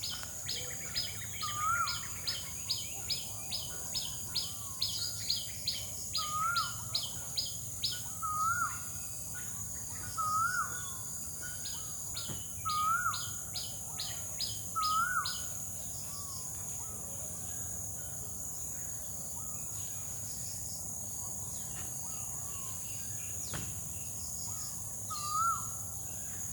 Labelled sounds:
Asian Koel (Eudynamys scolopaceus)
- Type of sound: song
- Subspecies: malayanus
- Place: Kranji Marshes, Singapore
- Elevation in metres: 10
- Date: 2022-07-17 07:46